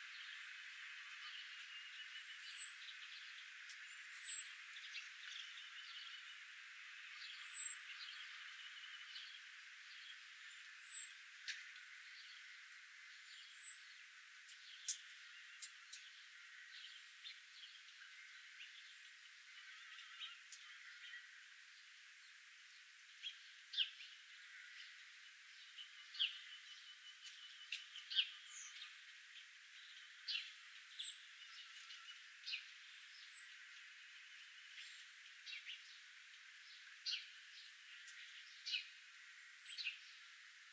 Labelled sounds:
Eurasian Treecreeper (Certhia familiaris)